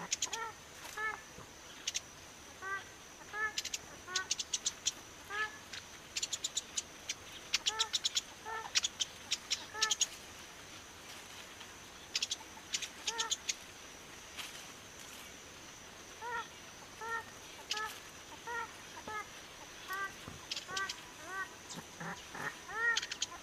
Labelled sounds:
Western Swamphen (Porphyrio porphyrio)
- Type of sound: call